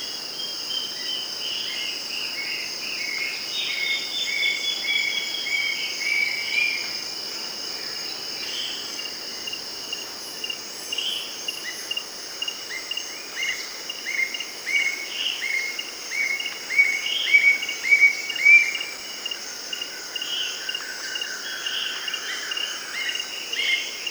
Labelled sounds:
Bright-rumped Attila (Attila spadiceus)
- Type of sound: song